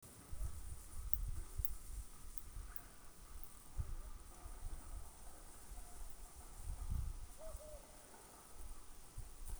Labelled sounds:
Himalayan Owl (Strix nivicolum)
- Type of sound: call
- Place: Bao Shan Shi, Yun Nan Sheng, China
- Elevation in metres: 1600
- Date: 2023-01-26 21:40